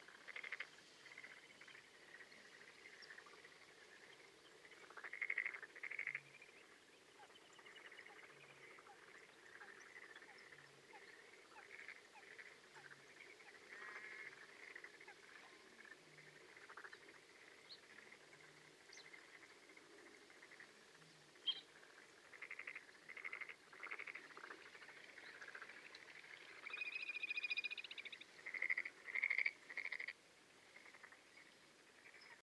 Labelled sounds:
Little Grebe (Tachybaptus ruficollis)
- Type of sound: call